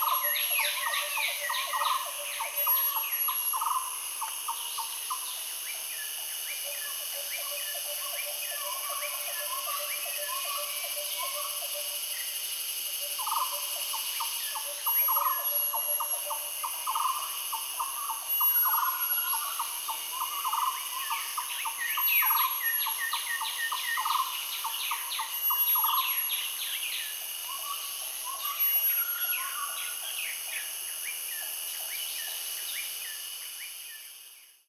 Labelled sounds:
Yellow-crowned Barbet (Psilopogon henricii)
- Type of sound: song